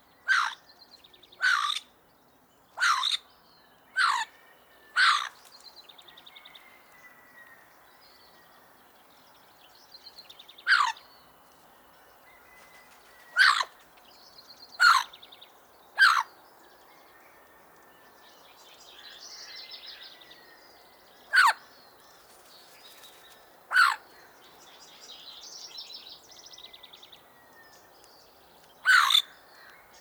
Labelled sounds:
Black-throated Magpie-Jay (Calocitta colliei)
- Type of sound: call